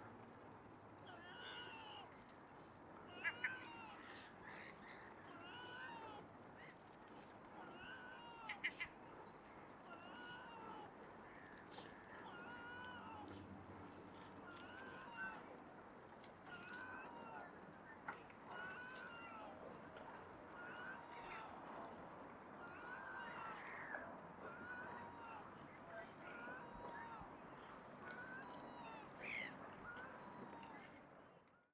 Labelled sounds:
Yellow-legged Gull (Larus michahellis)
- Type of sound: call